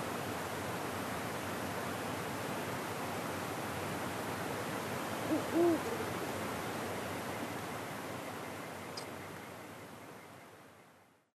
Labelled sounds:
Lesser Horned Owl (Bubo magellanicus)
- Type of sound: song